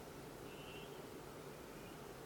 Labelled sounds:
Water Rail (Rallus aquaticus)
- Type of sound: nocturnal flight call
- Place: Viby, Aarhus Municipality, Central Denmark Region, Denmark
- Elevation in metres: 50
- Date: 2024-03-25 04:30
- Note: A strange hiss from?